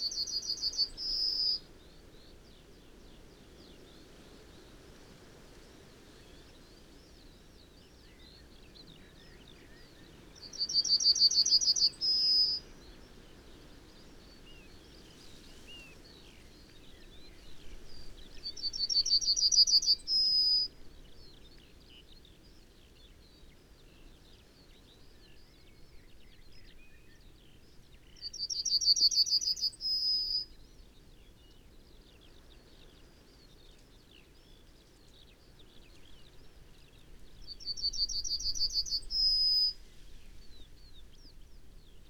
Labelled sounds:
Yellowhammer (Emberiza citrinella)
- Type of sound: song